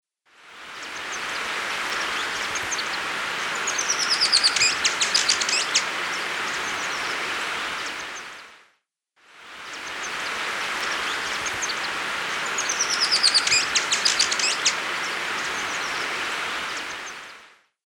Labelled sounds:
Blue-mantled Thornbill (Chalcostigma stanleyi)
- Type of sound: call, chase calls
- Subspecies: stanleyi
- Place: Azuay: Cajas NP (high), Ecuador
- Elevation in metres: 3800